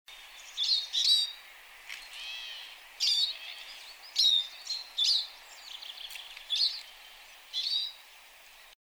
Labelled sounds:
Eurasian Siskin (Spinus spinus)
- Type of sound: call
- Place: Mundford, Norfolk, United Kingdom
- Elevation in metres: 20
- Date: 2013-04-02 08:00